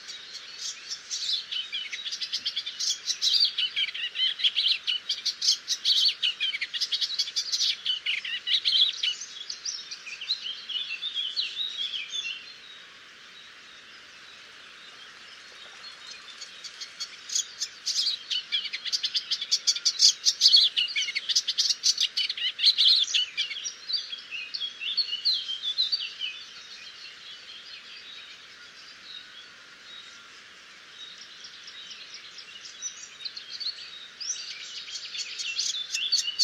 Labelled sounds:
Eastern Olivaceous Warbler (Iduna pallida)
- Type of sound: song
- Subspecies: elaeica
- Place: Limni Agias, Chania, Crete, Greece
- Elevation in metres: 40
- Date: 2013-05-06 06:00
- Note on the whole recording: Telinga Zoom H4n. Tall reed at Lake Agia, Platanias, Crete. Great thanks to Herman van der Meer and Fernand DEROUSSEN for help with ID!